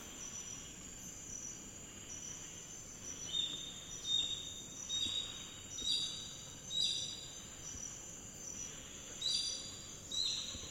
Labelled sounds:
Wallace's Hawk-Eagle (Nisaetus nanus)
- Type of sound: call